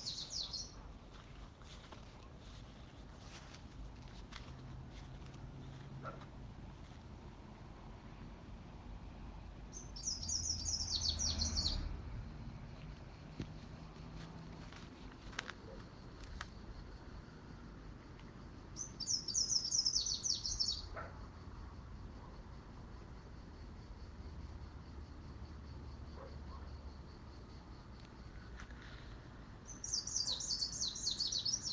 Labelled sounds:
Greenish Warbler (Phylloscopus trochiloides)
- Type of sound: song